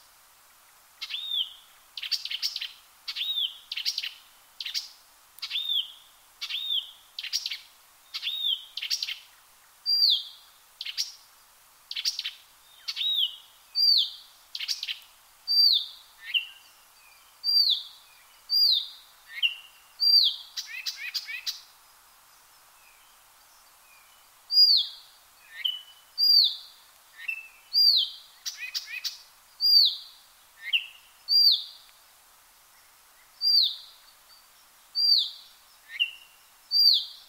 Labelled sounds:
Blyth's Reed Warbler (Acrocephalus dumetorum)